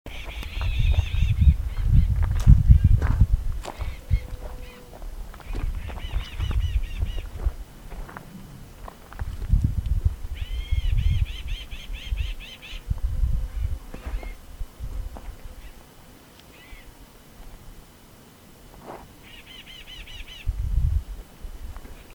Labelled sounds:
Northern Mountain Cacique (Cacicus leucoramphus)
- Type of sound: call
- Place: Parque Nacional Natural Chingaza, Cundinamarca, Colombia
- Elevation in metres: 3000
- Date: 2012-12-10 08:00